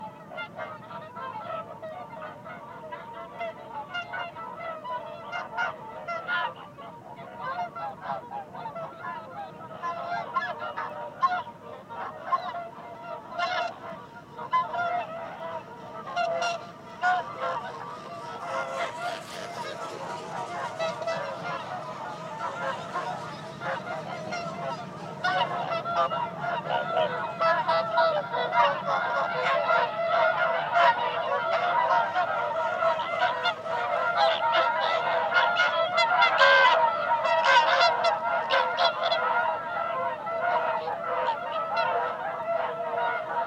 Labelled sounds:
Whooper Swan (Cygnus cygnus)
- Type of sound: nocturnal flight call
- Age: adult
- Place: Ireland, Antrim And Newtownabbey, Northern Ireland
- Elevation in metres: 20
- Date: 2019-12-01 18:30
- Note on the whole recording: No shortening between calls and only noise reduction to remove noise from nearby airport. Recording made on the shore of Lough Neagh as approx 400 to 500 Whooper swan arrived 1.5 hours after sunset